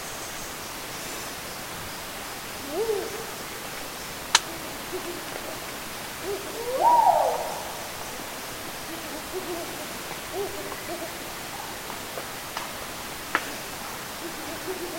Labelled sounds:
African Wood Owl (Strix woodfordii)
- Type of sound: call